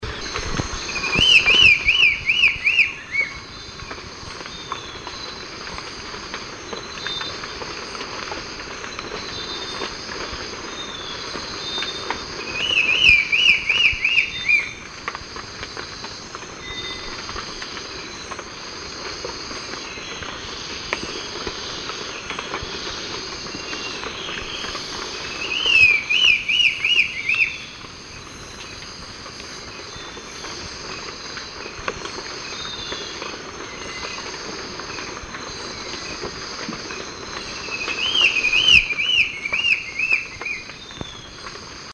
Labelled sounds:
Brown-billed Scythebill (Campylorhamphus pusillus)
- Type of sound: song
- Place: Esmeraldas: 18.5 road km NNW Alto Tambo, Ecuador
- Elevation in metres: 450
- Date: 1992-02-14 06:00